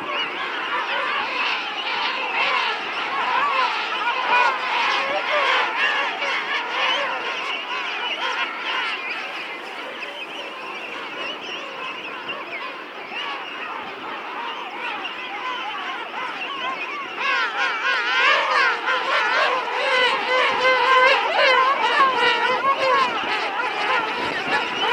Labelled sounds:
King Penguin (Aptenodytes patagonicus)
- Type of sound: begging call, call, song
- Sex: female, male
- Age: adult, juvenile
- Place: Stromness, Antarctica
- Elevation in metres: 3
- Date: 2024-03-04 09:30
- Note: from a colony several thousand strong